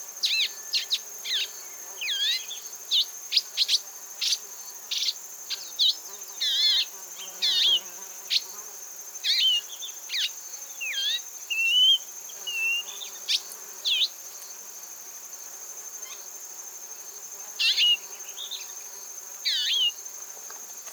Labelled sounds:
White-bellied Seedeater (Sporophila leucoptera)